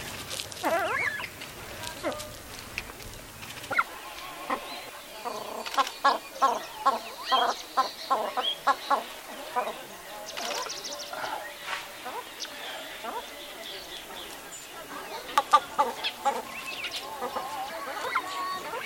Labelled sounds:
Tibetan Eared Pheasant (Crossoptilon harmani)